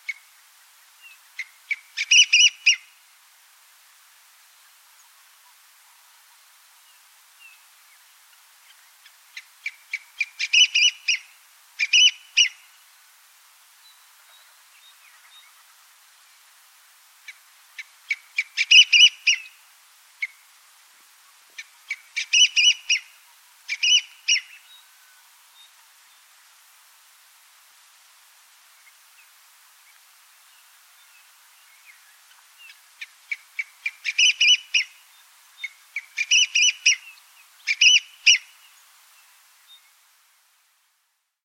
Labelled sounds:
Red-winged Francolin (Scleroptila levaillantii)
- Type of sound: call